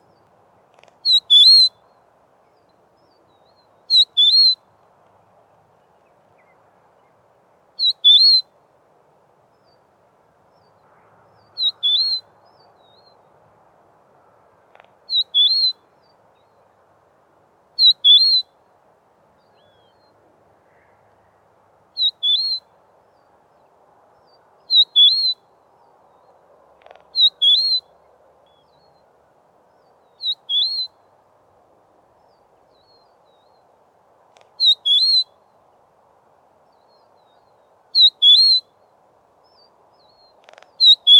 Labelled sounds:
Rufous-naped Lark (Mirafra africana)
- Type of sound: song
- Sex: male
- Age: adult
- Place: Makana Local Municipality (near Grahamstown), Western District, Eastern Cape, South Africa
- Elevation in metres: 650
- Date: 2021-02-16 07:00
- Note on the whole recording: Bird seen calling from the top of a low bush in the early morning in mid summer